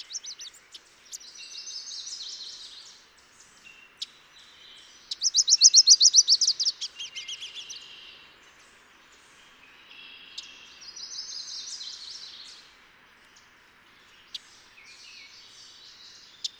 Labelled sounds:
Wilson's Warbler (Cardellina pusilla)